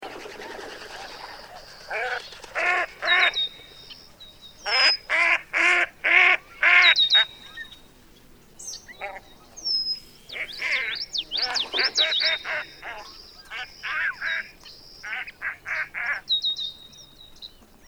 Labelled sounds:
Redhead (Aythya americana)
- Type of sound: call
- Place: Burke County prairie potholes, North Dakota, United States
- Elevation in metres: 750
- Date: 2012-06-08 10:00
- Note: calls from a female bird flushing off a small prairie pothole